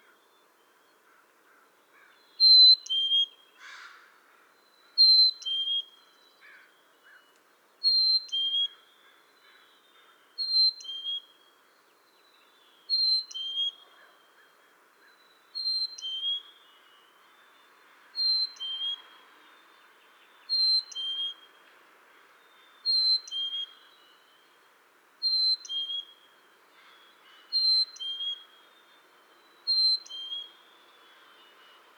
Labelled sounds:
Black-capped Chickadee (Poecile atricapillus)
- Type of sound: song